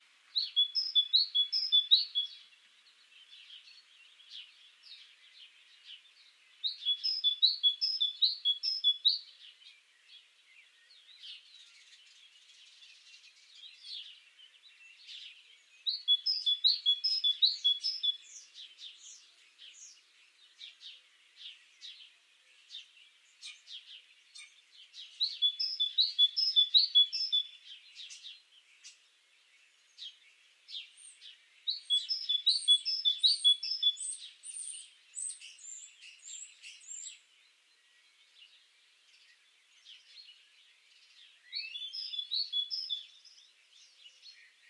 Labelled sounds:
Great Tit (Parus major)
- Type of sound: song
- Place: Grezzana (near Romagnano), Province of Verona, Veneto, Italy
- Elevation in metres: 400
- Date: 2013-05-05 07:00